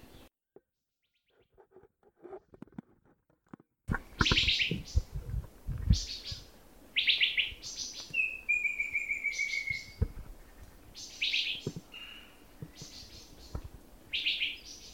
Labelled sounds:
Wood Thrush (Hylocichla mustelina)
- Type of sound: call